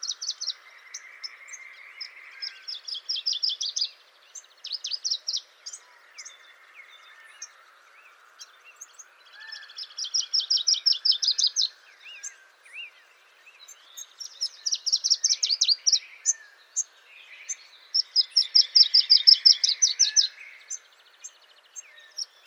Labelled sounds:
Lucy's Warbler (Leiothlypis luciae)